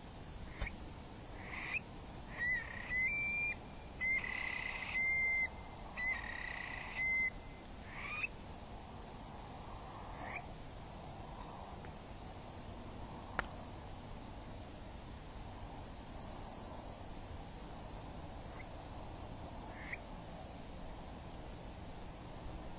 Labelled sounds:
Eurasian Stone-curlew (Burhinus oedicnemus)
- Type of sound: call